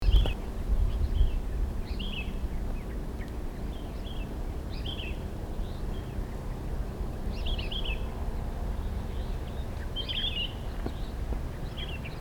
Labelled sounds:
Sooty-headed Bulbul (Pycnonotus aurigaster)
- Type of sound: call
- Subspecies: aurigaster
- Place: Serangan island (center), Bali, Indonesia
- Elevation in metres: 10
- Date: 2013-10-24 18:00